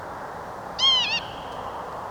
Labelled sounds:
Northern Lapwing (Vanellus vanellus)
- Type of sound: nocturnal flight call
- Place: Savigny-sur-Orge, Essonne, Île-de-France, France
- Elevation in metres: 50
- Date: 2020-08-24 01:34
- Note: At 1h34